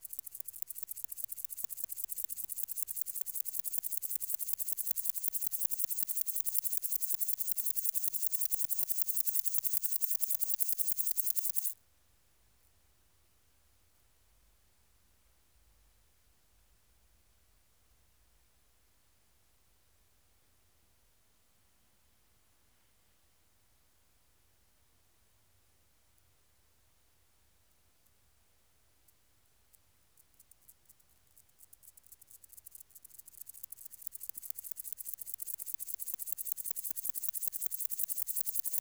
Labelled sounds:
Chorthippus apricarius
- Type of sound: courtship song